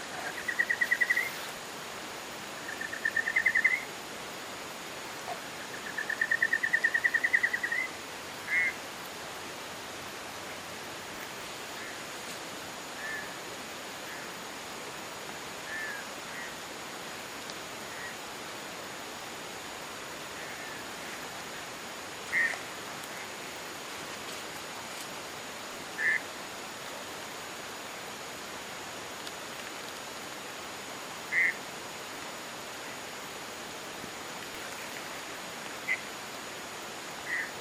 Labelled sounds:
Least Nighthawk (Chordeiles pusillus)
- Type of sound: flight call, song
- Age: adult
- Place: Santa Rita do Novo Destino, Goiás, Chácara Jayrson, Brazil
- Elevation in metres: 500
- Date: 2022-06-17 6:02